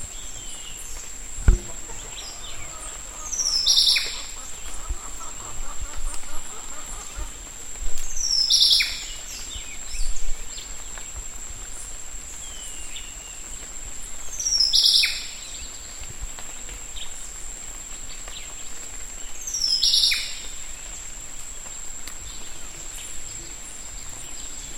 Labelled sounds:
Bay Wren (Cantorchilus nigricapillus)
- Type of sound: song type